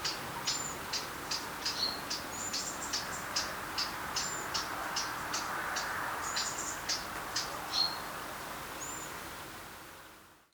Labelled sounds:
Eurasian Blackcap (Sylvia atricapilla)
- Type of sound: call